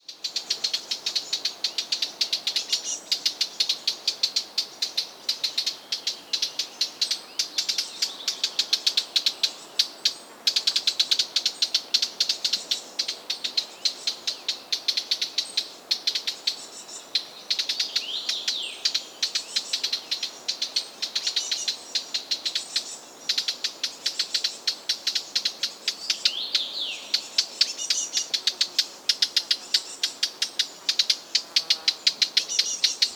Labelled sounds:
Eurasian Blackcap (Sylvia atricapilla)
- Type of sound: alarm call
- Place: Mustavuori, Helsinki, Uusimaa, Finland
- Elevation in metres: 0
- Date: 2022-06-27 08:35